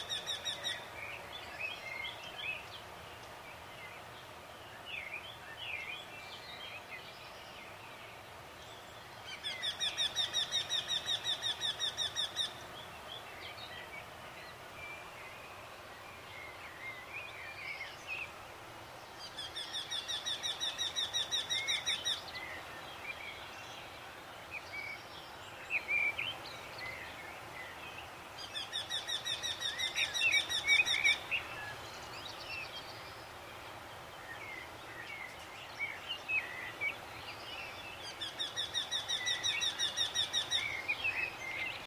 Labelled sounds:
Eurasian Wryneck (Jynx torquilla)
- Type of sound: song